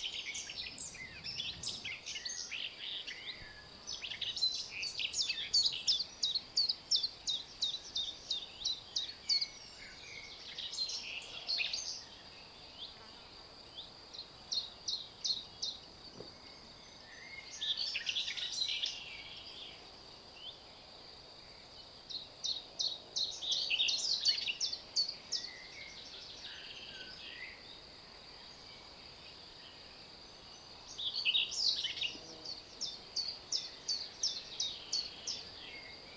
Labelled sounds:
Common Whitethroat (Curruca communis)